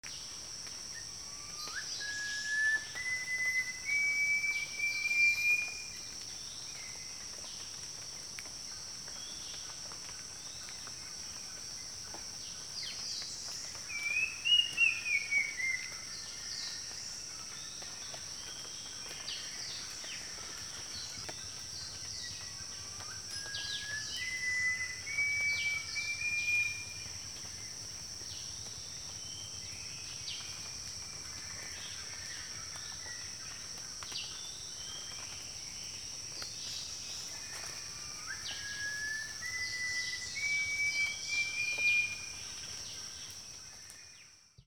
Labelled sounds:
Rufous-crowned Babbler (Malacopteron magnum)
- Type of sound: Song
- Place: Bukit Rengit, Pahang, Malaysia
- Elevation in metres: 50
- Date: 2009-03-01 08:01